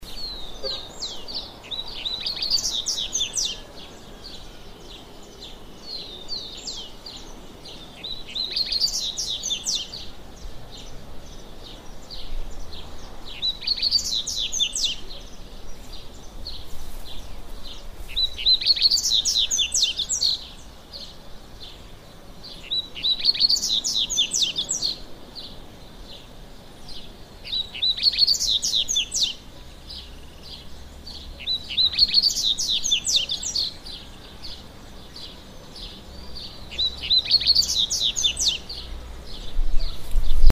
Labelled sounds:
Double-collared Seedeater (Sporophila caerulescens)
- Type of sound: song
- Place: Argentina Gobernador Virasoro, Corrientes, Argentina
- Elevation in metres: 75
- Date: 2011-12-01